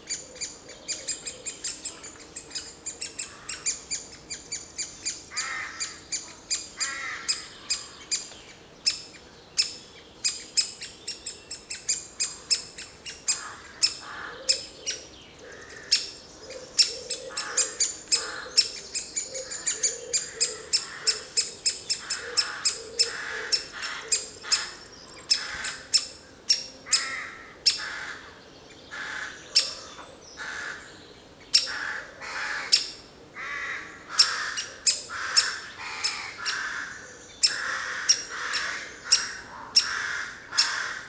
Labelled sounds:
Great Spotted Woodpecker (Dendrocopos major)